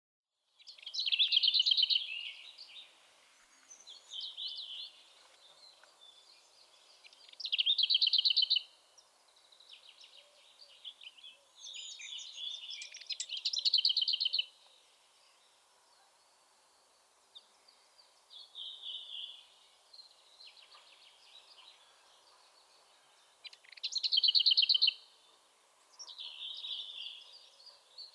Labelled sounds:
Lesser Whitethroat (Curruca curruca)
- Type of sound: song
- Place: Nes, Ringsaker, County of Hedmark, Norway
- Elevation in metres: 260
- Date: 2018-05-12 12:05